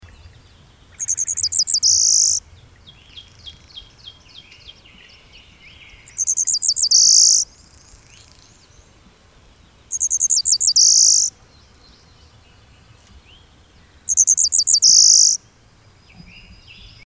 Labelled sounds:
Golden-winged Warbler (Vermivora chrysoptera)
- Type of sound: song
- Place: Fayette Co., West Virginia, United States
- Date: 2010-05-06 10:40